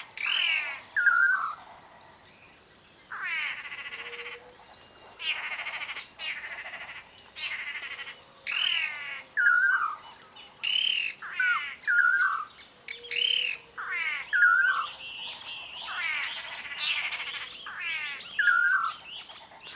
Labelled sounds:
Lance-tailed Manakin (Chiroxiphia lanceolata)